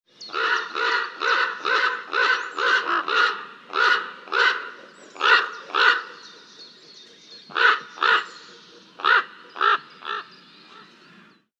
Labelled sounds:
Northern Raven (Corvus corax)
- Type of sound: flight call
- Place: Le Dévoluy, Hautes-Alpes, Provence-Alpes-Côte d'Azur, France
- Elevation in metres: 1000
- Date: 2011-05-17